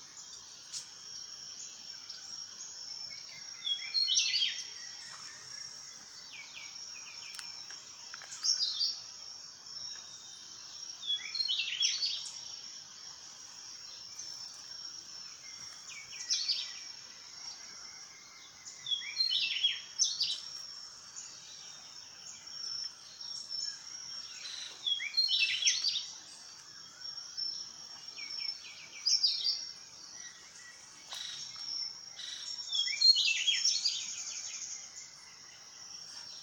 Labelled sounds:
Rufous-breasted Wren (Pheugopedius rutilus)
- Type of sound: song